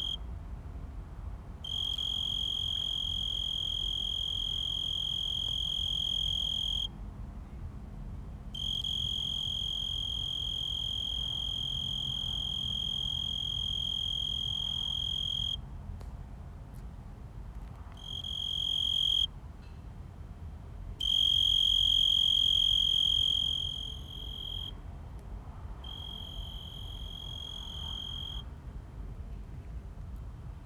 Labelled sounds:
Oecanthus dulcisonans
- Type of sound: calling song